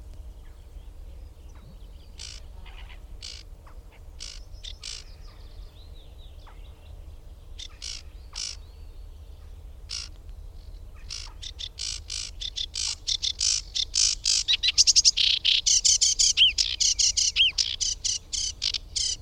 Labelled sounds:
Sedge Warbler (Acrocephalus schoenobaenus)
- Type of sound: song